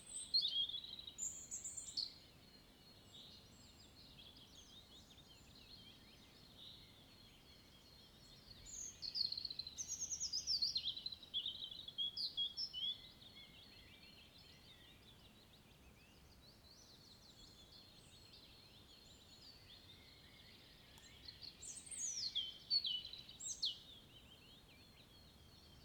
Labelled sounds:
European Robin (Erithacus rubecula)
- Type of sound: song